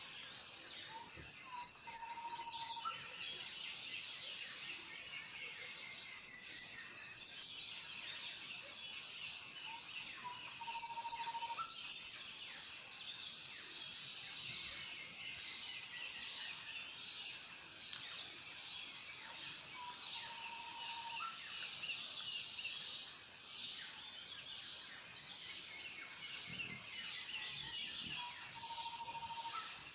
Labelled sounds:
Rufous-tailed Hummingbird (Amazilia tzacatl)
- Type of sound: song
- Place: El Valle de Antón, Coclé Province, Panama
- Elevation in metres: 600
- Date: 2021-06-10 05:53
- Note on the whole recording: Creek and cicadas in the background